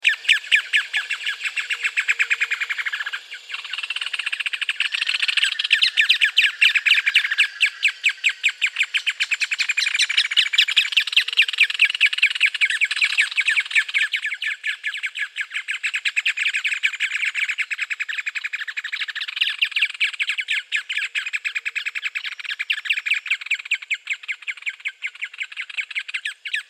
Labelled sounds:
Grey-crested Cacholote (Pseudoseisura unirufa)
- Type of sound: call, duet, song
- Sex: female, male
- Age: adult
- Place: Laney Rickman Nature Reserve, Beni Department, Bolivia
- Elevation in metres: 150
- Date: 2021-11-09 07:49
- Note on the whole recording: two adults and a fledged juvenile by their nest, this calling between the adults right before copulation; a fragment at the start; shortened at 0:42 for pair by nest 10 m up in a tree, a long interaction duet